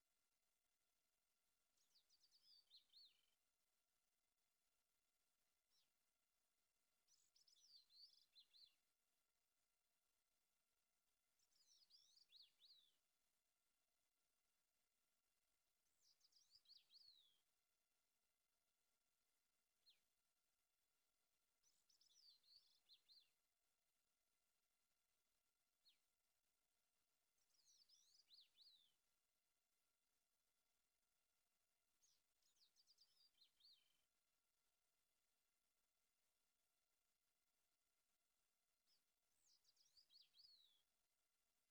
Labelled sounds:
Grey-cheeked Thrush (Catharus minimus)
- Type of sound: song